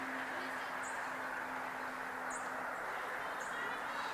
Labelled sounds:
Chipping Sparrow (Spizella passerina)
- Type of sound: flight call
- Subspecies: passerina
- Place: Daniel Lady Farm, Gettysburg, Pennsylvania, United States
- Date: 2015-10-12 8:00